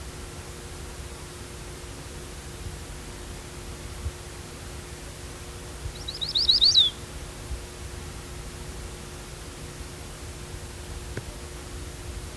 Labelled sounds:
Plumbeous Sierra Finch (Geospizopsis unicolor)
- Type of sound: call